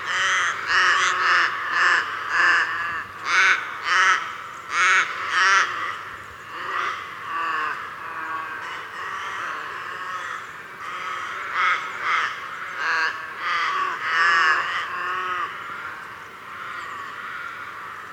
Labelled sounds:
Forest Raven (Corvus tasmanicus)
- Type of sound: call